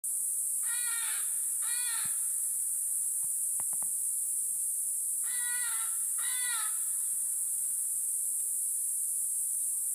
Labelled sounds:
Red-throated Caracara (Ibycter americanus)
- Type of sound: alarm call
- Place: Cerro Calistro, Comayagua, Honduras
- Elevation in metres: 360
- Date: 2016-06-07 08:28